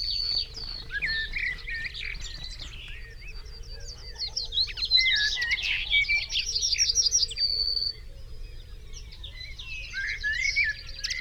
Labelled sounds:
Yellowhammer (Emberiza citrinella)
- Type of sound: song